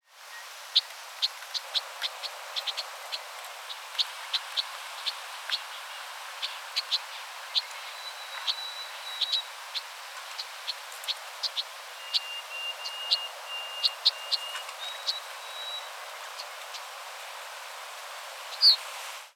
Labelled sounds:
White-backed Swallow (Cheramoeca leucosterna)
- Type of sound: call
- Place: Sturt NP, Olive Downs area, New South Wales, Australia
- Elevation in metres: 190
- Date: 2020-08-26 07:30